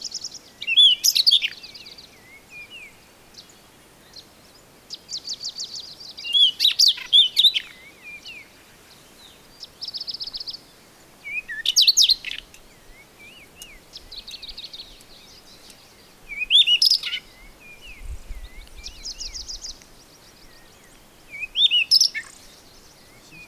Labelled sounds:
Siberian Rubythroat (Calliope calliope)
- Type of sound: song
- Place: Huzhu Mountains, Qinghai, China
- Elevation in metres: 2700
- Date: 2013-06-18 12:00